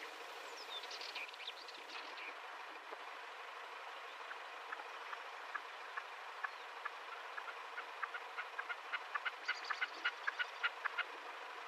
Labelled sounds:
Red-legged Partridge (Alectoris rufa)
- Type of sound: song